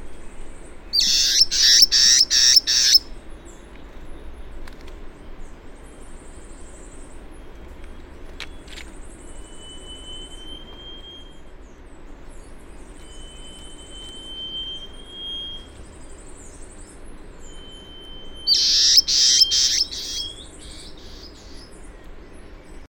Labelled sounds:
Rufous-tailed Antbird (Drymophila genei)
- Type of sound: song